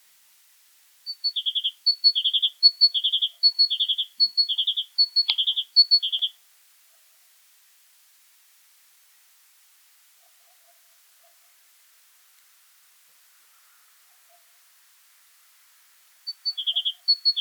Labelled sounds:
Great Tit (Parus major)
- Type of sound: song
- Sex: male
- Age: adult
- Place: Nowy Sącz, Nowy Sącz, Małopolskie, Poland
- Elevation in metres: 280
- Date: 2021-04-02 13:30